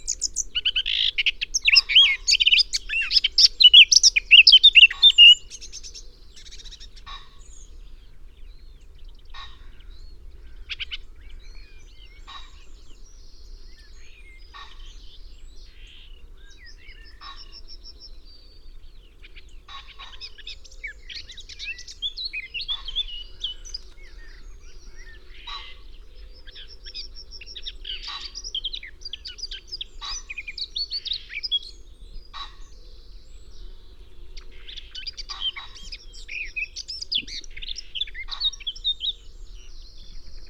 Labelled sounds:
Eurasian Blackcap (Sylvia atricapilla)
- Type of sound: song